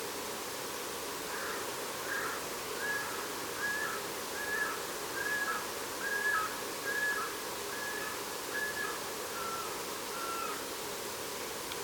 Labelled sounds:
Great Spotted Cuckoo (Clamator glandarius)
- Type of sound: nocturnal flight call
- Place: Maresme (near El Masnou), Barcelona, Catalunya, Spain
- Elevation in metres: 40
- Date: 2021-02-27 02:30
- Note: Stone curlew? Highpass filter Recorded in the middle of the village